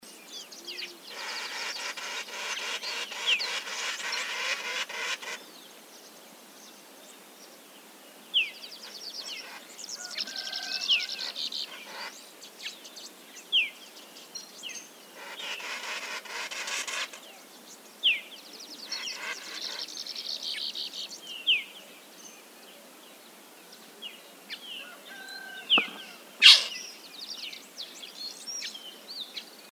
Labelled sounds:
Brown-backed Mockingbird (Mimus dorsalis)
- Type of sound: call
- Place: Yavi, Jujuy, Argentina
- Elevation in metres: 3460
- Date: 2006-12-08 06:51
- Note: Two birds churring. Call note at 26.4s